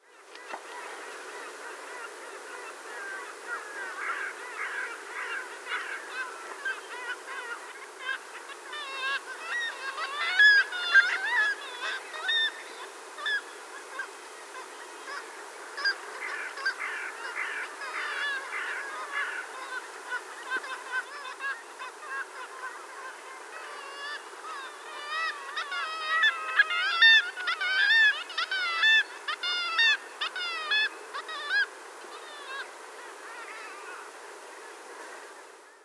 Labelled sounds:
Black-legged Kittiwake (Rissa tridactyla)
- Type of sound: call, song
- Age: adult
- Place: Polaria, Tromsø, Troms, Norway
- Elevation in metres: 0
- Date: 2021-04-07 09:30
- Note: Urban breeders in Tromsø town